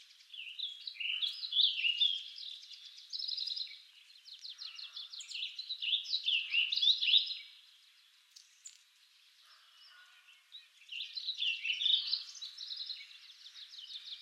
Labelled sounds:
Warbling Vireo (Vireo gilvus)
- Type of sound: song